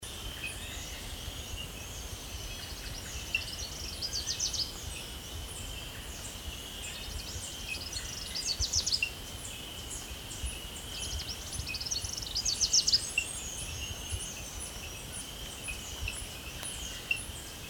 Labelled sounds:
Citrine Warbler (Myiothlypis luteoviridis)
- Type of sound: song
- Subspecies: luteoviridis
- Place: Sucumbíos: La Sofia road, Ecuador
- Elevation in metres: 2400
- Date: 2012-03-28 06:15